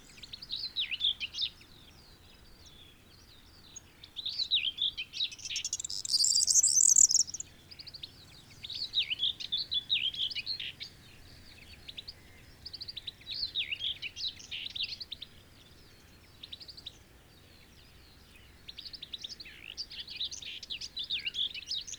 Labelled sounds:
Corn Bunting (Emberiza calandra)